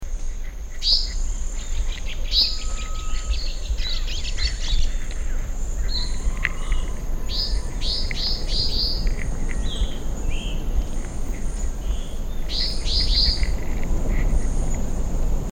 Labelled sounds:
Micronesian Myzomela (Myzomela rubratra)
- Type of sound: call
- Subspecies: kobayashii
- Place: Ngarmeduu Bay Conservation Area, Koror, Palau
- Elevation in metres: 10